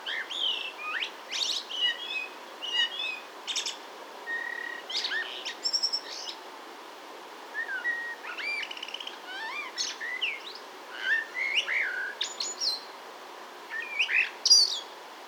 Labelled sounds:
Common Blackbird (Turdus merula)
- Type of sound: song